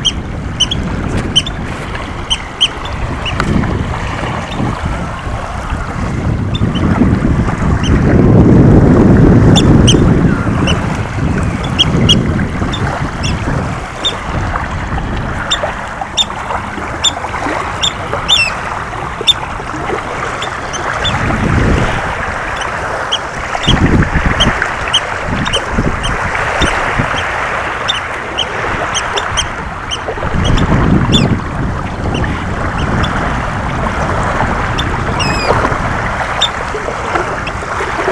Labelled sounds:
Eurasian Oystercatcher (Haematopus ostralegus)